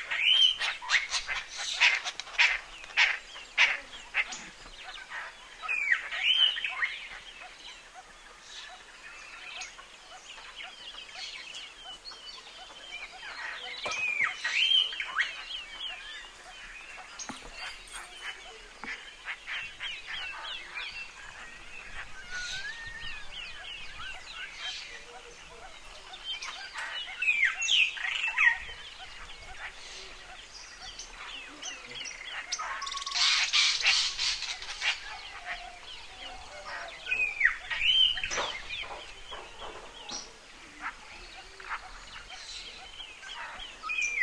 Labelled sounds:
Lilac-breasted Roller (Coracias caudatus)
- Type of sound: call